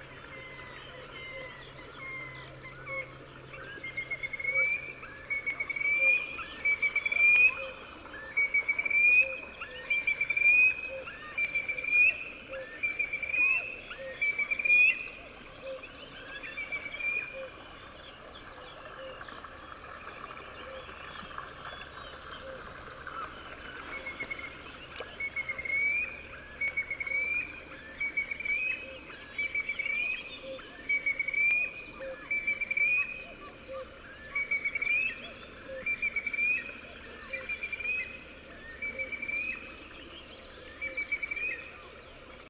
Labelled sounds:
Terek Sandpiper (Xenus cinereus)
- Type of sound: song